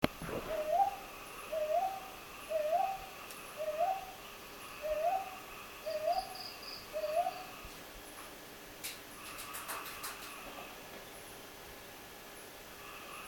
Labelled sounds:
Brown Hawk-Owl (Ninox scutulata)
- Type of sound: call
- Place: Mongyai, Lashio, Shan, Myanmar
- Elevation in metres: 1000
- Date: 2023-07-15 23:30